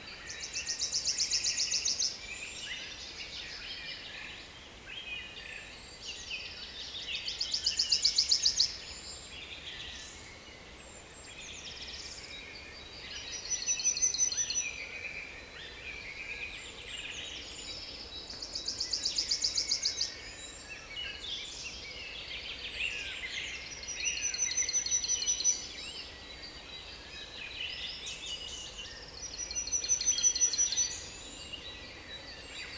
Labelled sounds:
Tree Pipit (Anthus trivialis)